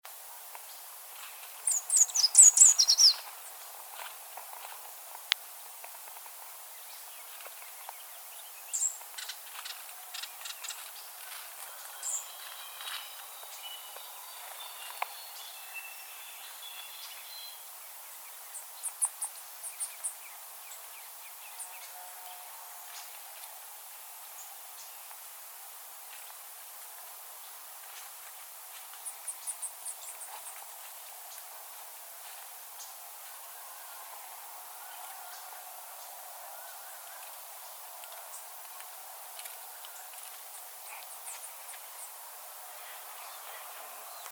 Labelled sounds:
Red Warbler (Cardellina rubra)
- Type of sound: call, song
- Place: La Cumbre, Cerro San Felipe, Oaxaca, Mexico
- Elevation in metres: 2740
- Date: 2000-03-17 07:45
- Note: Natural song from two individuals, also high 'tseeEEee' calls. About 2-5 m up in semi-humid pine-oak forest